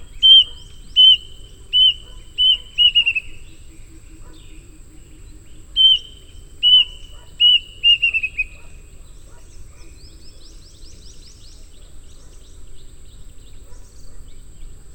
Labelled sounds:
Plaintive Cuckoo (Cacomantis merulinus)
- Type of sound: song